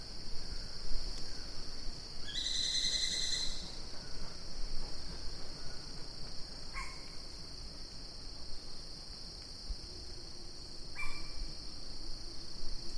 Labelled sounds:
Spangled Drongo (Dicrurus bracteatus)
- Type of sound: call
- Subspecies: morotensis
- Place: East Morotai, Morotai Island, North Maluku, Indonesia
- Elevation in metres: 600
- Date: 2014-07-06 06:53
- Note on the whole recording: In primary forest